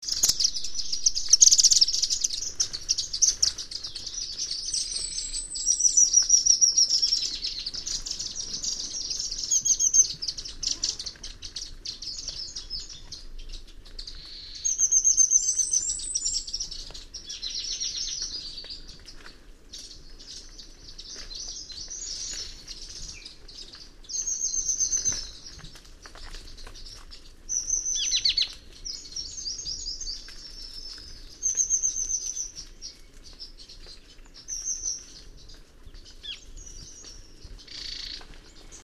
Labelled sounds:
Yellow-throated Fulvetta (Schoeniparus cinereus)
- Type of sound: call
- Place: Dibang Valley, Arunachal Pradesh, India
- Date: 2006-03-18